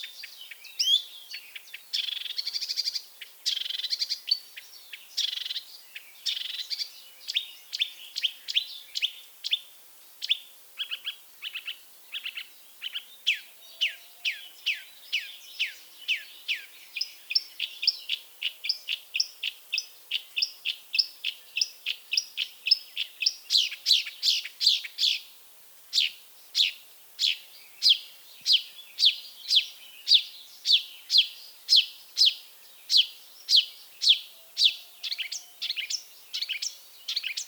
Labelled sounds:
Marsh Warbler (Acrocephalus palustris)